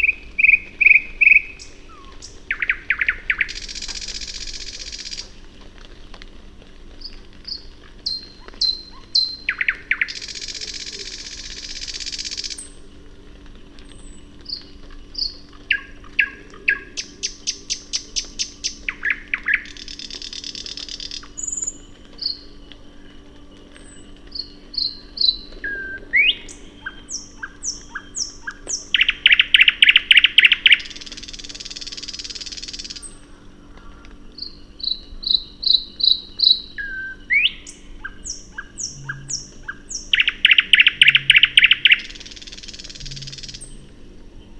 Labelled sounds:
Thrush Nightingale (Luscinia luscinia)
- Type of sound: song